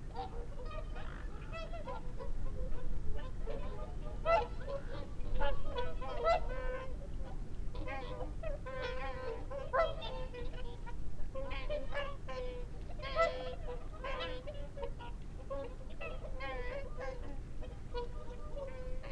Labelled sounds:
Whooper Swan (Cygnus cygnus)